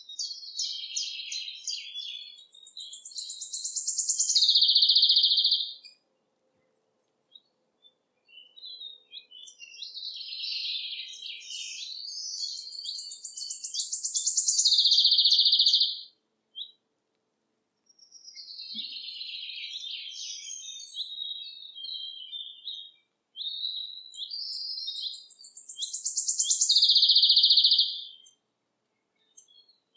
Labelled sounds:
Wood Warbler (Phylloscopus sibilatrix)
- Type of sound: song
- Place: Luttelgeest, Noordoostpolder, Flevoland, Netherlands
- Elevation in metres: 10
- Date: 2020-06-11 14:41